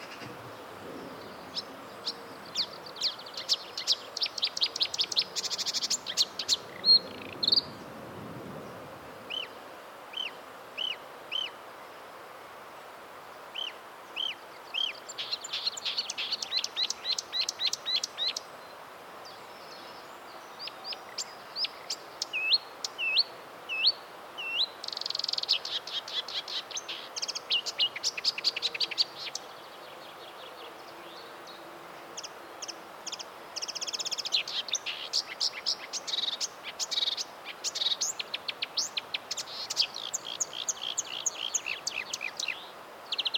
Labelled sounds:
Marsh Warbler (Acrocephalus palustris)
- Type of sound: song